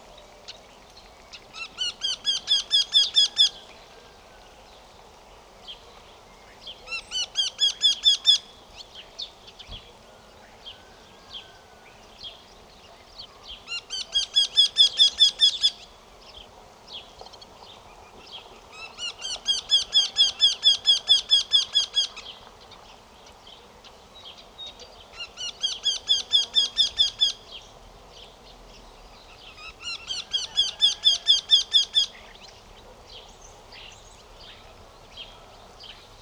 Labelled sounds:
Eurasian Wryneck (Jynx torquilla)
- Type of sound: song